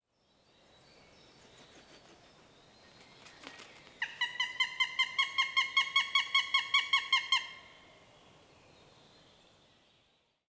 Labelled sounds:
Northern Goshawk (Accipiter gentilis)
- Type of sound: call
- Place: Gmina Wyry (near Wyry), Powiat mikołowski, Śląskie, Poland
- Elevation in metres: 260
- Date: 2021-04-20 18:30
- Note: Pine forest, MKE 600, ZOOM H5